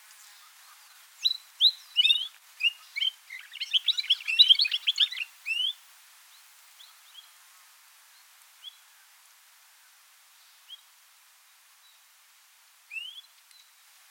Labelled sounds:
Yemen Linnet (Linaria yemenensis)
- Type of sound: song